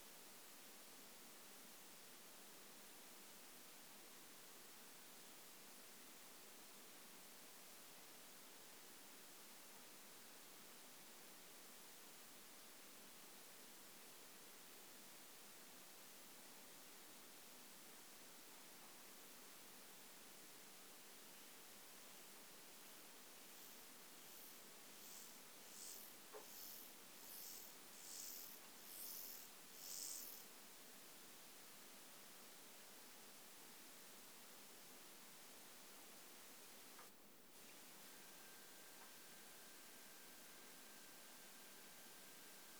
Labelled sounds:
Mottled Grasshopper (Myrmeleotettix maculatus)
- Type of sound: calling song